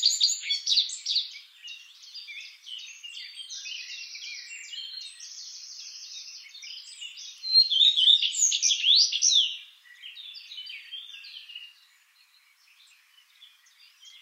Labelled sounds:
Common Redstart (Phoenicurus phoenicurus)
- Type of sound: song